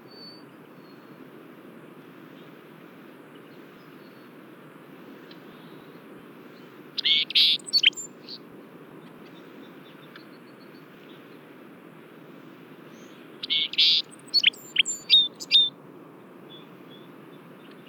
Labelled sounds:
Song Sparrow (Melospiza melodia)
- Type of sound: song